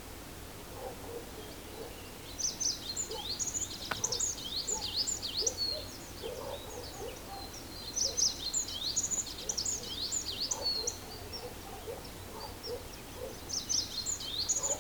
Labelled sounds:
Olive-backed Pipit (Anthus hodgsoni)
- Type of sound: song